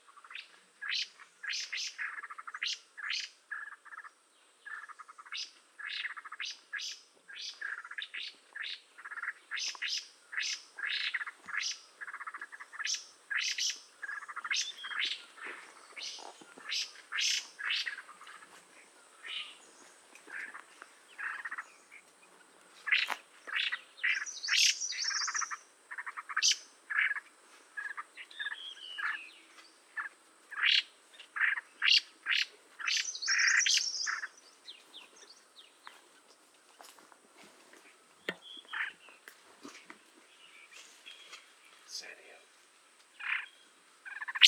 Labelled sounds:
White-browed Laughingthrush (Pterorhinus sannio)
- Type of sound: call
- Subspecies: comis
- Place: Ruili, Dehong Zhou, Yunnan Province, China
- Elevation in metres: 800
- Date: 2011-02-23 11:00
- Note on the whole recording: One bird in roadside shrub. Normalised, 8dB NR, 12dB HP 500Hz